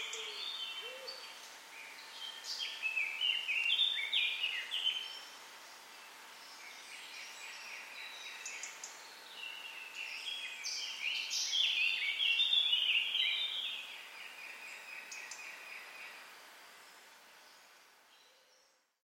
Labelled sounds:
Eurasian Blackcap (Sylvia atricapilla)